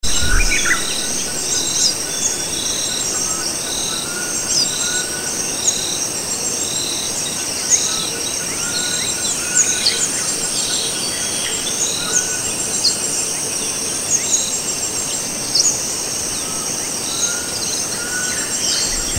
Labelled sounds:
Black Cuckoo (Cuculus clamosus)
- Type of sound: song
- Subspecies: gabonensis
- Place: Bobiri Butterfly Reserve, Ghana
- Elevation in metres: 200
- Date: 2010-03-09
- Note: Close greenbul, cuckoo in the background